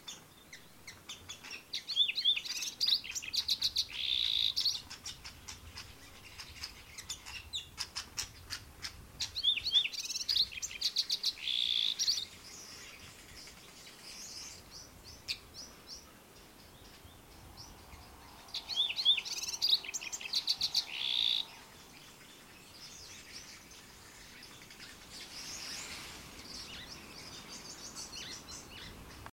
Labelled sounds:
Streaky-headed Seedeater (Crithagra gularis)
- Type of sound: song